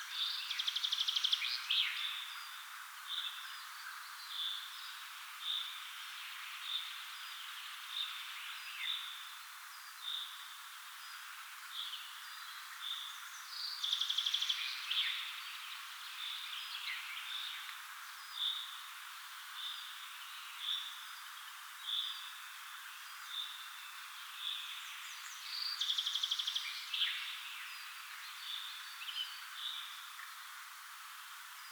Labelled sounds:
Common Chaffinch (Fringilla coelebs)